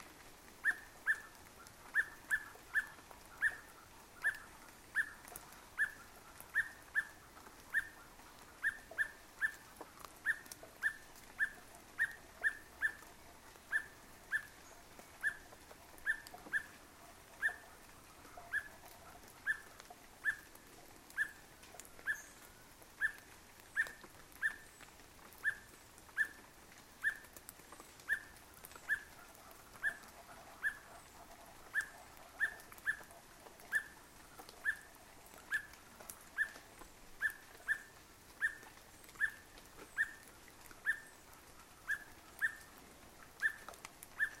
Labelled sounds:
Blackish Tapaculo (Scytalopus latrans)
- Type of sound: song
- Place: Finca Meremburg, Belen, dpto. Huila, Colombia
- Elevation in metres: 2350
- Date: 2011-02-21 10:10
- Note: Natural song. Distance to mic. 5m, bird seen by roadside